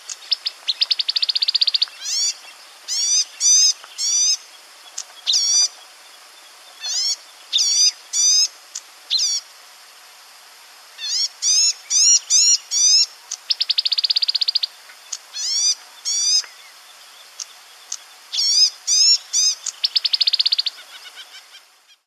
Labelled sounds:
Lazy Cisticola (Cisticola aberrans)
- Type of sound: call
- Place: Bathurst, Eastern Cape, South Africa
- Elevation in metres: 240
- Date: 2016-01-02 08:15